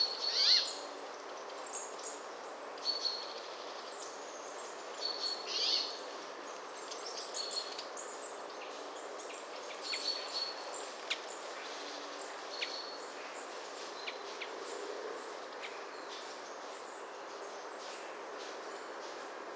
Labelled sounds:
Brambling (Fringilla montifringilla)
- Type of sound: flight call
- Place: Place du Théâtre - Marche Saint-Romain (near Sèvres), Hauts-de-Seine, Île-de-France, France
- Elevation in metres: 50
- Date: 2020-11-03 07:30